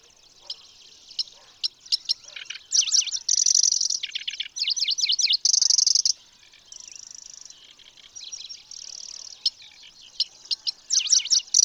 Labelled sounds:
Pallas's Grasshopper Warbler (Helopsaltes certhiola)
- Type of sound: song